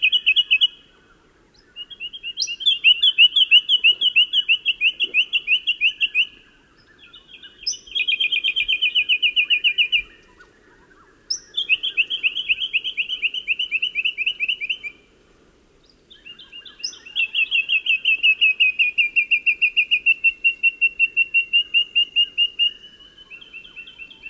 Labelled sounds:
Jacky Winter (Microeca fascinans)
- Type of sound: song